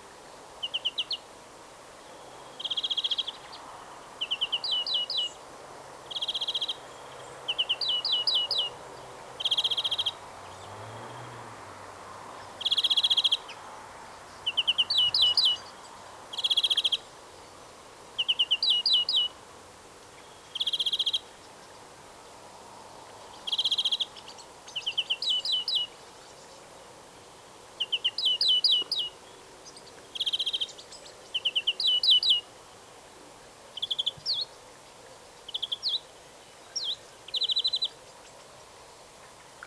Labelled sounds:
European Greenfinch (Chloris chloris)
- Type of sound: song